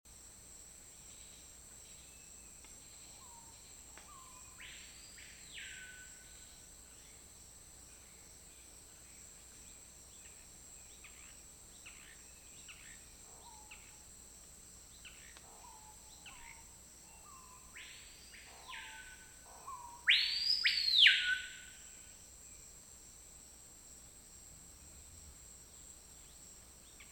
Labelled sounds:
Screaming Piha (Lipaugus vociferans)
- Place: PNN Chiribiquete, cunaré- Amú, Colombia
- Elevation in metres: 350
- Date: 2001-01-02